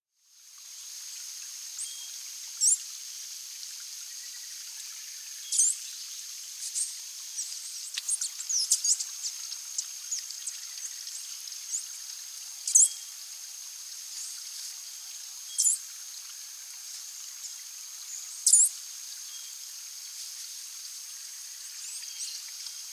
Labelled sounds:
Swallow Tanager (Tersina viridis)
- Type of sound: call, song
- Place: Tarapoto tunnel road, San Martín, Peru
- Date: 2008-01-03 09:30
- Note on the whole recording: ID certainty 100%. (Archiv. tape 525 side A track 127 seq. A)